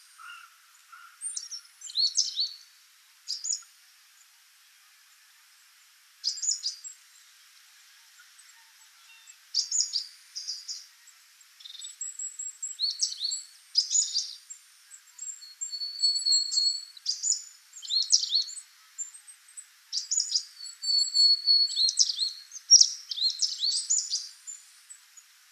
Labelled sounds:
Willow Tit (Poecile montanus)